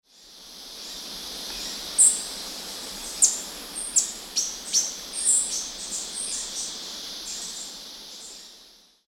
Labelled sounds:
Tawny-crested Tanager (Tachyphonus delatrii)
- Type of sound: flight call, alarm and flight calls
- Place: Esmeraldas: Awacachi Biological Corridor, Río Bogotá area, Ecuador
- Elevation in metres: 100